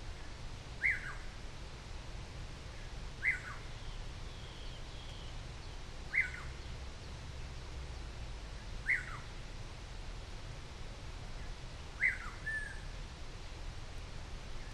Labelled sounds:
Black-streaked Scimitar Babbler (Erythrogenys gravivox)
- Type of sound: song